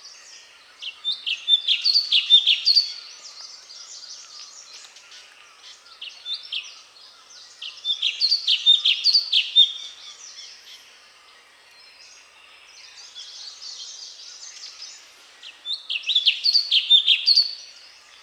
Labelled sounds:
Orange-bellied Leafbird (Chloropsis hardwickii)
- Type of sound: song